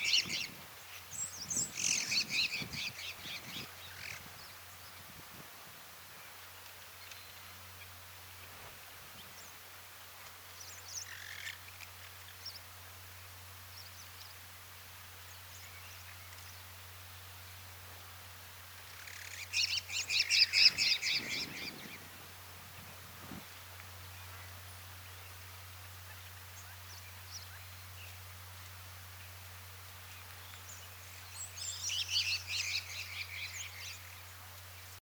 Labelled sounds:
Abert's Towhee (Melozone aberti)
- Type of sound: call